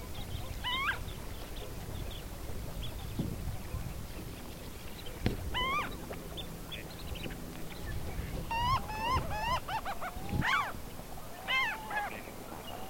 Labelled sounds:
Franklin's Gull (Leucophaeus pipixcan)
- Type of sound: call